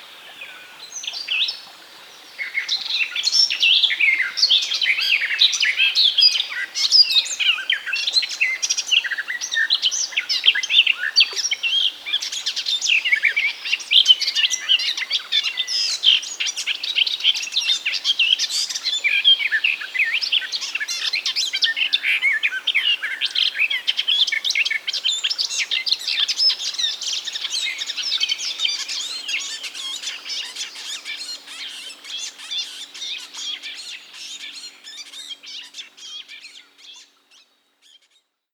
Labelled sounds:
Garden Warbler (Sylvia borin)
- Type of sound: song